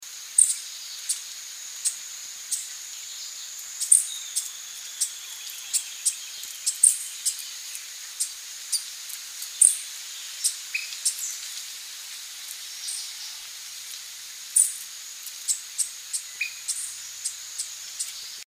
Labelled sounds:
Scaled Piculet (Picumnus squamulatus)
- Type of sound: call
- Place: Cerro Chichiriviche, Morrocoy NP, Venezuela
- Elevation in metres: 220
- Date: 2009-02-24